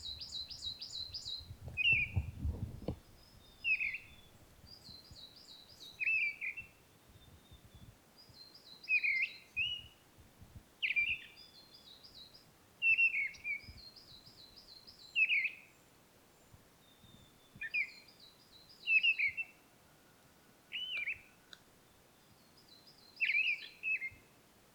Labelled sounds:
Mistle Thrush (Turdus viscivorus)
- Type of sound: song